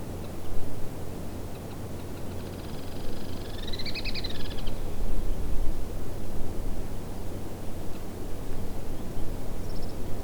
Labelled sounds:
Royal Cinclodes (Cinclodes aricomae)
- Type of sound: song
- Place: Keara, La Paz, BO, Bolivia
- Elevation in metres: 4100
- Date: 2006-09-30 08:00
- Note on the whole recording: Habitat: Polylepis. Weather: Cold, overcast. Perch height: 1m. Distance to observer: 30m. Id-ed by: Voice+sight. Sex of main vocalizer: ?. Number vocalizing: 1